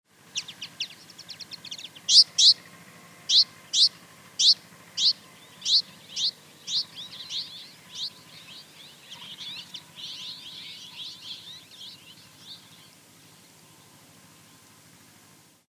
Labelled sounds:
Twite (Linaria flavirostris)
- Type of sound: flight call
- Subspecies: flavirostris
- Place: Gmina Zatory (near Wielęcin), wyszkowski, mazowieckie, Poland
- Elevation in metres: 110
- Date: 2015-02-14 14:00